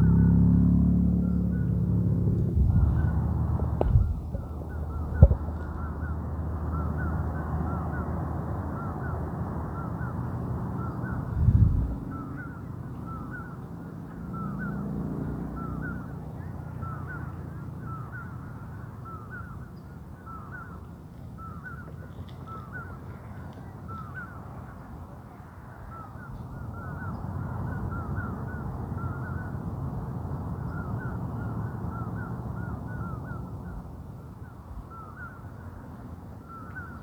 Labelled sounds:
Common Poorwill (Phalaenoptilus nuttallii)
- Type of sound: song